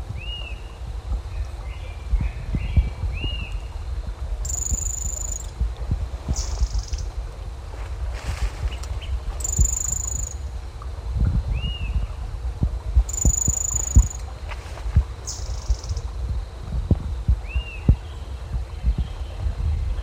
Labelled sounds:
Speckle-chested Piculet (Picumnus steindachneri)
- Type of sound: song, song response to playback
- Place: ACP Abra Patricia-Alto Nieva, San Martín, Peru
- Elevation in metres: 1800
- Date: 2007-10-06